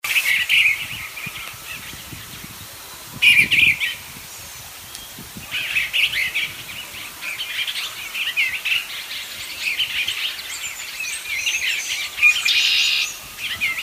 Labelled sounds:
Eastern Bluebird (Sialia sialis)
- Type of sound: song
- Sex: male
- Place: Huntley Meadows Park, Fairfax County, Virginia, United States
- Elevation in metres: 10
- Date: 2017-04-05 16:30
- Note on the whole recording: A pair hanging out together in a large tree on the edge of a pond/marsh, about 30ft away. Amplified and high pass filter with Audacity